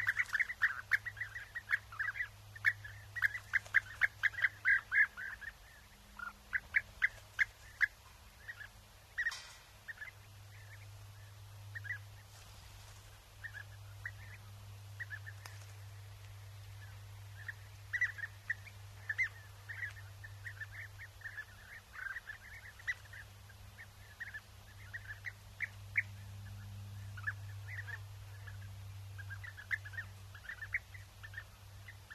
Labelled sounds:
European Bee-eater (Merops apiaster)